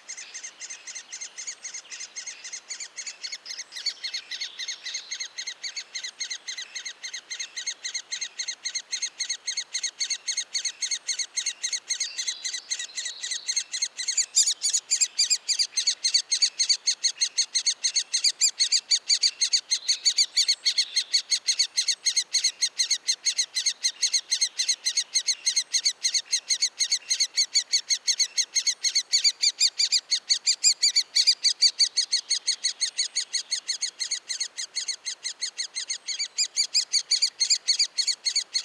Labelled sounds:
Great Spotted Woodpecker (Dendrocopos major)